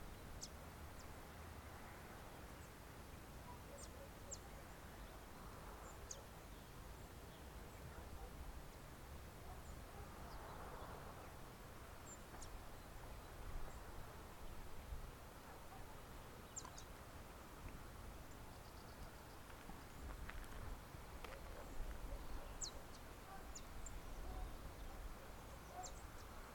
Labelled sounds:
Zitting Cisticola (Cisticola juncidis)
- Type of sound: call
- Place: Castellammare del Golfo, Free municipal consortium of Trapani, Sicily, Italy
- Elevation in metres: 110
- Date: 2021-10-23 18:15
- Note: two individuals close to each other in low mediteranean open shrubland